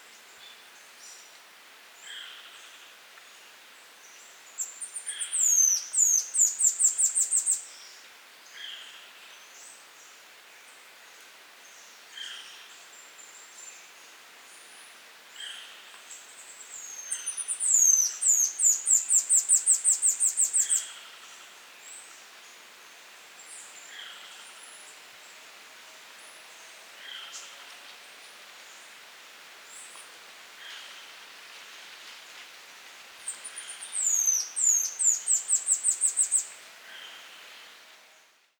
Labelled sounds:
Montane Woodcreeper (Lepidocolaptes lacrymiger)
- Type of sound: song